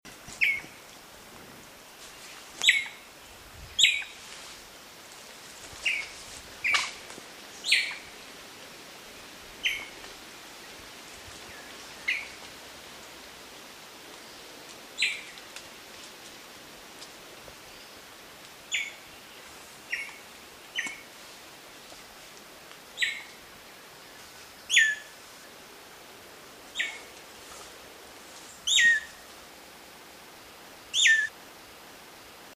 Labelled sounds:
Cinnamon-vented Piha (Lipaugus lanioides)
- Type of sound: call
- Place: Araponga, Minas Gerais, Brazil
- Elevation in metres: 950
- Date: 2013-06-01 10:30